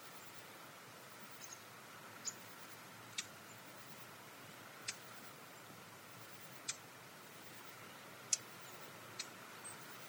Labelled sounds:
Lesser Whitethroat (Curruca curruca)
- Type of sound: call